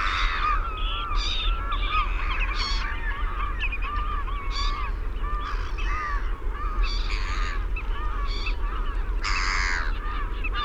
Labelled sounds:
Black-headed Gull (Chroicocephalus ridibundus)
- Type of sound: call